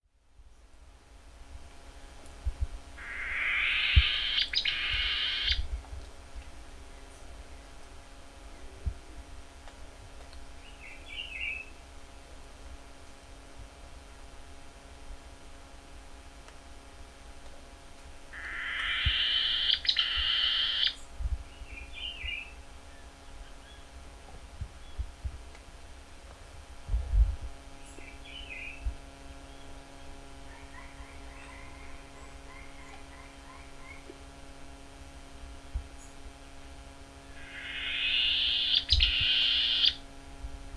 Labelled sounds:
Yapacana Antbird (Aprositornis disjuncta)
- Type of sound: song
- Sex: male
- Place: Estrada Perdida, Parque Nacional do Viruá, Caracaraí, Roraima, Brazil
- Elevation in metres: 50
- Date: 2018-02-11 07:00